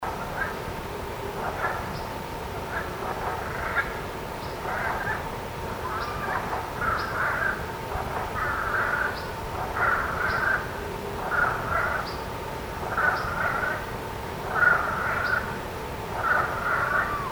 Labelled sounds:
Hyacinth Macaw (Anodorhynchus hyacinthinus)
- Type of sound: call
- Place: Fazenda das Araras, Ruta Transpantaneira, Pocone, Mato Grosso, Brazil
- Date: 1992-02-18